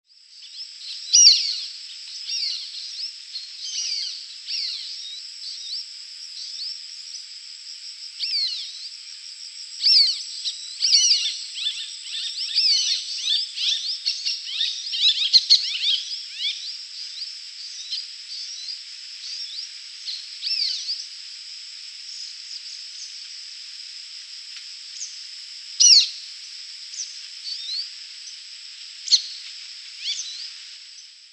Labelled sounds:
Moustached Treeswift (Hemiprocne mystacea)
- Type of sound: song
- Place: Sidangoli, Indonesia
- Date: 2008-09-28